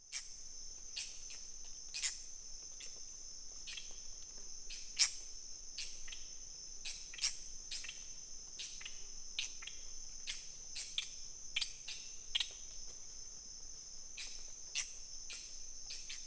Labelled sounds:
Thrush-like Wren (Campylorhynchus turdinus)
- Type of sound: song
- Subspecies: turdinus
- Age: adult
- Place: Camacan, Bahia, Brazil
- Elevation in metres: 190
- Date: 2020-09-03 15:00